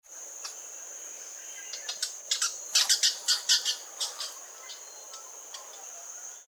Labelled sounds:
Olive Sunbird (Cyanomitra olivacea)
- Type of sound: flight call
- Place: Kirimia, Semuliki National Park, Bundibugyo, Western Region, Uganda
- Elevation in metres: 700
- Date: 2015-03-07 08:02
- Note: Habitat: secondary evergreen forest, primary evergreen forest